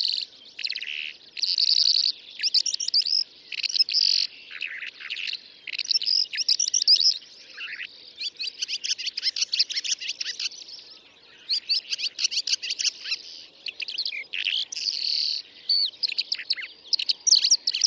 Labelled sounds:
Calandra Lark (Melanocorypha calandra)